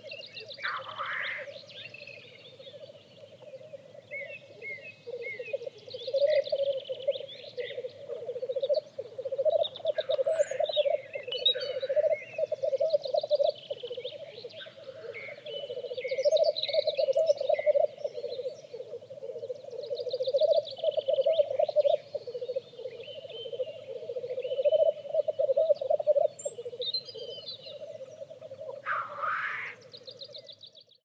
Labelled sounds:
Black Grouse (Lyrurus tetrix)
- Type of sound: song